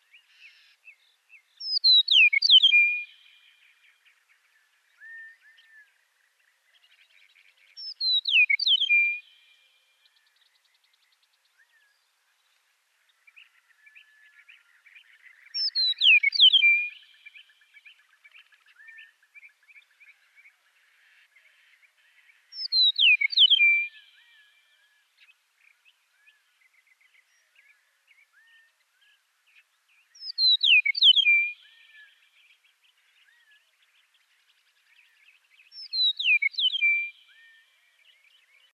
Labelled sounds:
Eastern Meadowlark (Sturnella magna)
- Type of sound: song